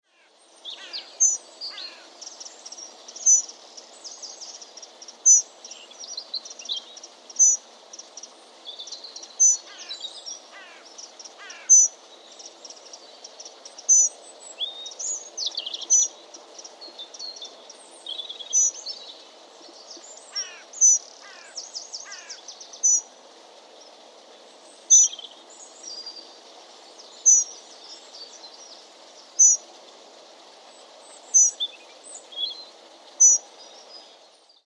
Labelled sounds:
Dunnock (Prunella modularis)
- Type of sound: call
- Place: Veiga da Cruz, Brañas de Laíño, Dodro, A Coruña, Galicia, Spain
- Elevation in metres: 0
- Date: 2022-03-15 12:00